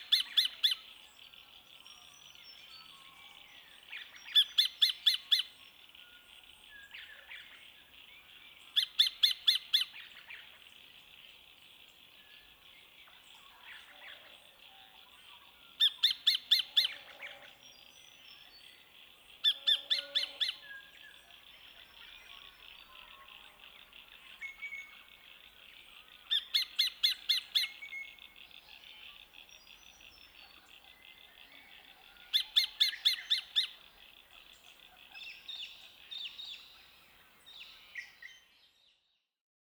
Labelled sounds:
Sacred Kingfisher (Todiramphus sanctus)
- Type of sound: song